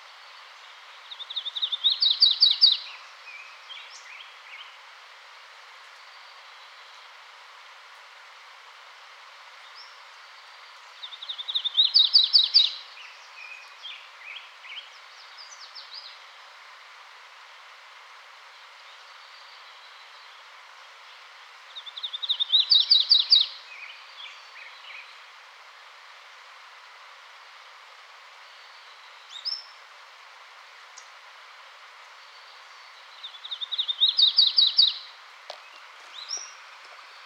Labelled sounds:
Painted Whitestart (Myioborus pictus)
- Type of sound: song